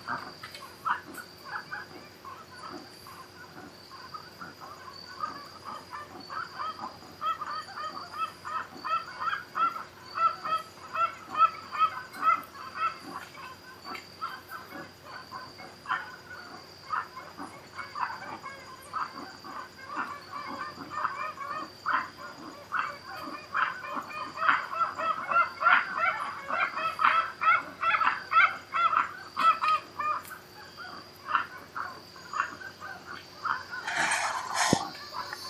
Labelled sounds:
Dusky-legged Guan (Penelope obscura)
- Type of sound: song